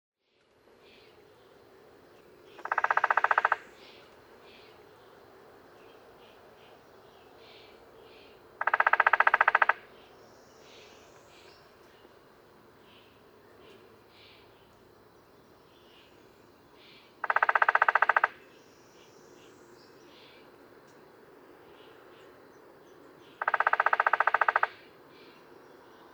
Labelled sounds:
Downy Woodpecker (Dryobates pubescens)
- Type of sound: drumming
- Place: Oak Hammock Trail, Merritt Island NWR, Brevard County, Florida, United States
- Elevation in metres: 0
- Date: 2014-04-10 09:10
- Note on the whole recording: on top of dead tree